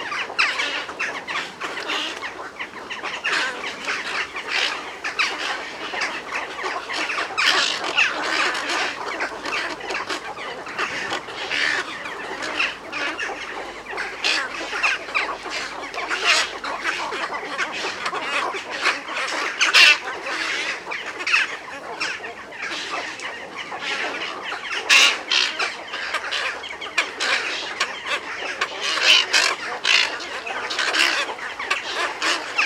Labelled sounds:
Western Cattle Egret (Bubulcus ibis)